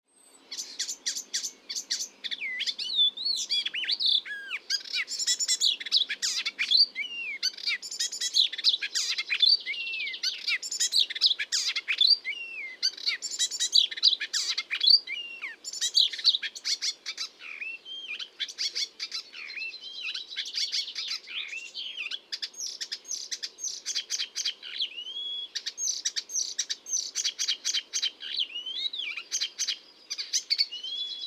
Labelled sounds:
Icterine Warbler (Hippolais icterina)
- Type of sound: song
- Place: Parboäng, Öland, Sweden
- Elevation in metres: 0
- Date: 2018-05-29 06:05